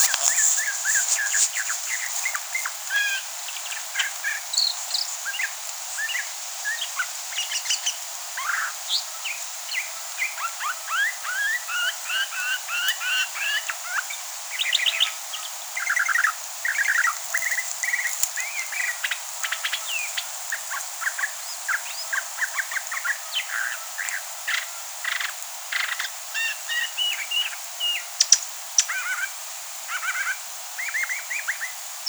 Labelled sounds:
Northern Mockingbird (Mimus polyglottos)
- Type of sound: song
- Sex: male
- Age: adult
- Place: Watkins Lake State Park, Norvell Township (near Norvell), Jackson County, Michigan, United States
- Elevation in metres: 300
- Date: 2022-03-05 12:06
- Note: Recorded with Samsung S20 phone using Merlin app. Low frequency sounds (<2K) filtered with Raven, amplified with Audacity